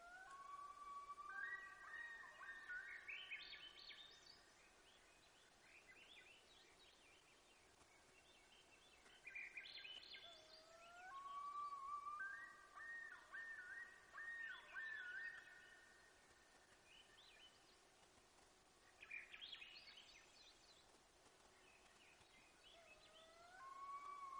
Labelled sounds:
Common Loon (Gavia immer)
- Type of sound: call